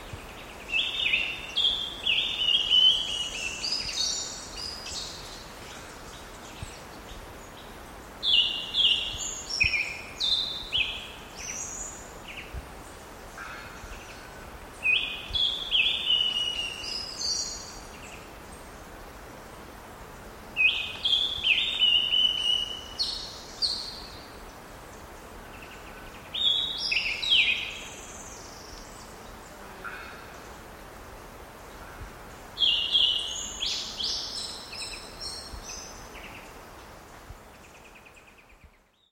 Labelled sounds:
Rufous-brown Solitaire (Cichlopsis leucogenys)
- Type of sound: song
- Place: La Escalera, Bolívar, Venezuela
- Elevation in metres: 1400
- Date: 2015-02-12 00:00